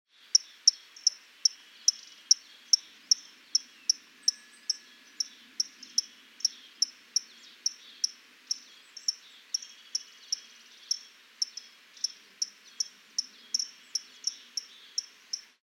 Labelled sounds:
Yellow-streaked Warbler (Phylloscopus armandii)
- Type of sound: call
- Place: Dongxia forest reserve, NE of Xining, Qinghai, China
- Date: 2019-07-05 10:30